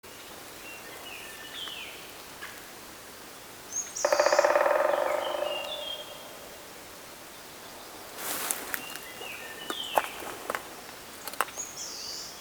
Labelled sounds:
White-backed Woodpecker (Dendrocopos leucotos)
- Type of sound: call, drumming
- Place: Mikhaylovskiy rayon, Primorskiy kray, Russian Federation
- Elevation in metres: 260
- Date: 2015-04-28 09:00